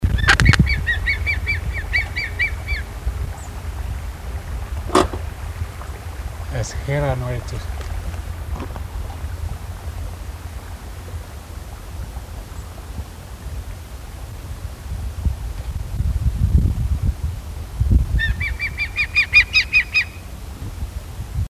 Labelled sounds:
Black-chested Buzzard-Eagle (Geranoaetus melanoleucus)
- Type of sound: call
- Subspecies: australis
- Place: Imbabura: 12 km N Salinas, near turnoff to La Concepción, Ecuador
- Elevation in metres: 1300
- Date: 2012-02-26
- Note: Arid valley